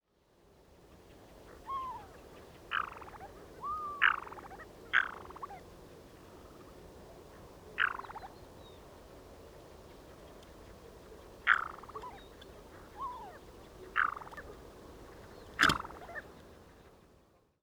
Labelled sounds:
Black-bellied Sandgrouse (Pterocles orientalis)
- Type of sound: flight call
- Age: adult
- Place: La Moraña (near Donvidas), Ávila, Castilla y León, Spain
- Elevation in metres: 850
- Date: 2024-01-13 12:00
- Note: Couple of birds flying and sound of wings flapping Note: Location only approximate as a precaution and to avoid inconvenience to the species